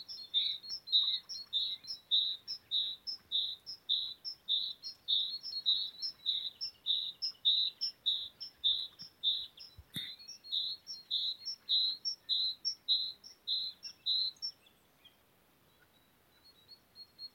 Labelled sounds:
Great Tit (Parus major)